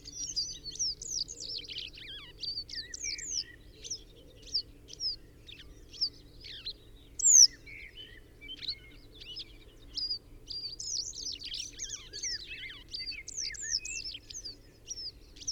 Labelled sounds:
Western Yellow Wagtail (Motacilla flava)